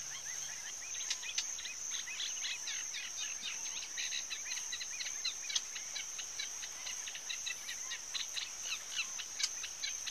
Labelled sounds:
Eurasian Reed Warbler (Acrocephalus scirpaceus)